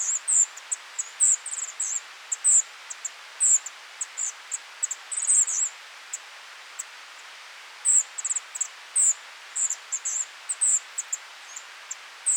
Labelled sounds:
Madeira Firecrest (Regulus madeirensis)
- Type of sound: call